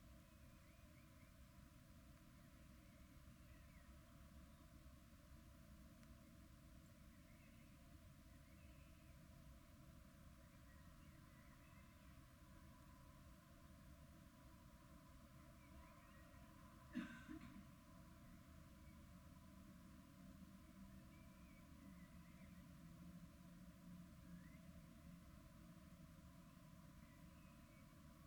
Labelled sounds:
Common Blackbird (Turdus merula)
- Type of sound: dawn song